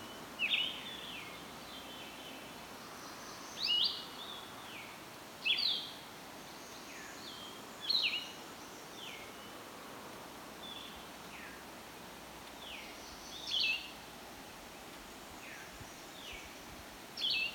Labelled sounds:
Blue-headed Vireo (Vireo solitarius)
- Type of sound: song